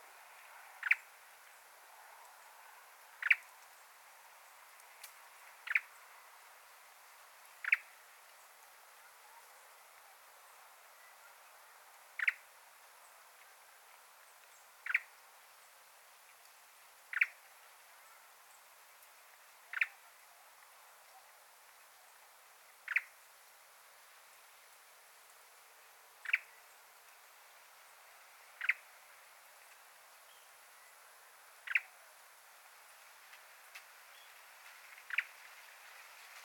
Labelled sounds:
Buff-breasted Wren (Cantorchilus leucotis)
- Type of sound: call, song
- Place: left bank of Rio Uraricuera, just east of BR-174, Roraima, Brazil
- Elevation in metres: 80
- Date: 2013-02-03 17:23
- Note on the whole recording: Distance to mic. 3m. Natural call 1m above ground in think 2m-high scrub at edge of dry seasonally flooded low, dense gallery forest